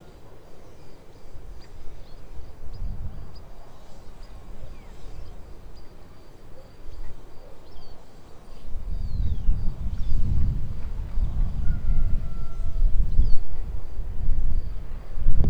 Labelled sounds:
European Pied Flycatcher (Ficedula hypoleuca)
- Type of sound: call
- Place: Sagres, Vila do Bispo, Faro, Portugal
- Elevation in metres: 20
- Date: 2022-09-19 07:40